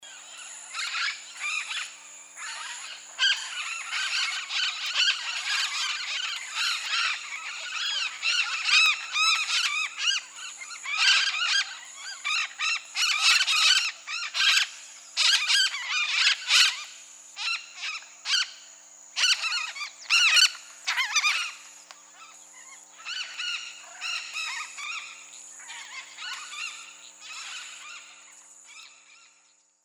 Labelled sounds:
Red-bellied Macaw (Orthopsittaca manilatus)
- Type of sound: flight call
- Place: Mucajaí, Roraima, Brazil
- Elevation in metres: 90
- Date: 2001-07-13 17:39
- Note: Farmland near forest